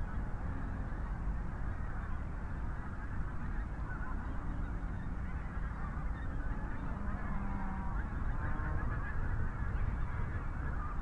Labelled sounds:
Pink-footed Goose (Anser brachyrhynchus)